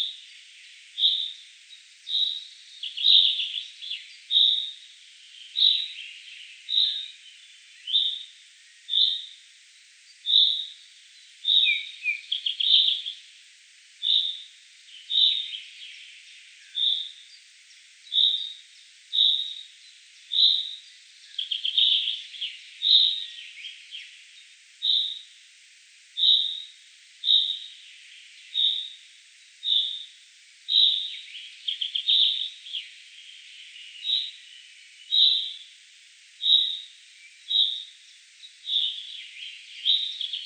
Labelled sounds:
Common Chaffinch (Fringilla coelebs)